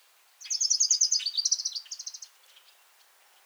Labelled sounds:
Orange-crowned Warbler (Leiothlypis celata)
- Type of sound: song
- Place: Lafayette, Boulder, Colorado, United States
- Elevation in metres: 1600
- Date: 2015-04-27 13:23
- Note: An Orange-crowned Warbler singing a complex song. This particular song reminds me of the song of the House Wren